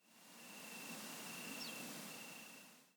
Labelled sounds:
Ortolan Bunting (Emberiza hortulana)
- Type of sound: flight call
- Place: Cordes-sur-Ciel, Tarn, Occitanie, France
- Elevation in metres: 280
- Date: 2019-08-30 04:50
- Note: NFC - Nocturnal Flight Call. High-pass filtered (500Hz, 12dB), amplified